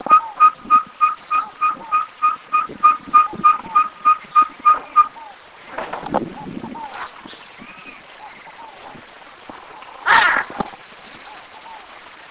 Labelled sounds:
Ferruginous Pygmy Owl (Glaucidium brasilianum)
- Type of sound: song
- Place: Llanos - Hato El Cedral, Venezuela
- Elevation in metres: 50